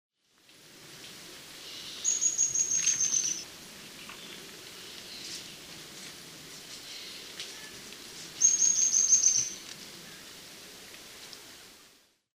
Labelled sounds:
Chestnut Piculet (Picumnus cinnamomeus)
- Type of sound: song
- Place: Ecoparque Los Besotes, Valledupar, Cesar, Colombia
- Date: 2021-11-13 09:00